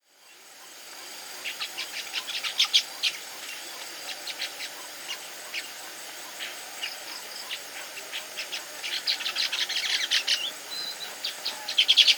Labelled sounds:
Baya Weaver (Ploceus philippinus)
- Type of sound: call
- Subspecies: angelorum
- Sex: male
- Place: Lai Ngao (near Muang Yai), Wiang Kaen District, Chiang Rai, Thailand
- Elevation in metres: 340
- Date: 2023-05-24 19:00
- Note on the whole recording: Males building nests from end of banana leaves over a tiny pond amid tall grass. I set up the mike a few metres from the nests and walked away. During the editing, I removed a minute or more due to inactivity